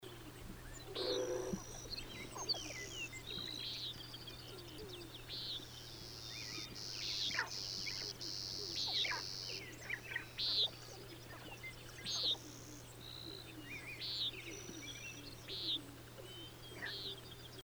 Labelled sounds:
Common Nighthawk (Chordeiles minor)
- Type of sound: call
- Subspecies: sennetti
- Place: Old Post No. 43 (near Fir Mountain), Division No. 3, Saskatchewan, Canada
- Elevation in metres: 850
- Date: 2014-06-08 04:15